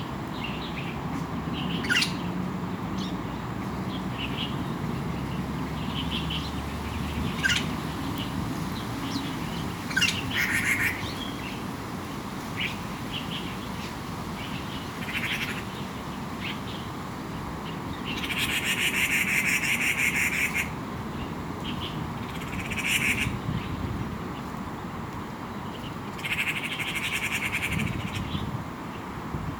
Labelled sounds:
Grey Treepie (Dendrocitta formosae)
- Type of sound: call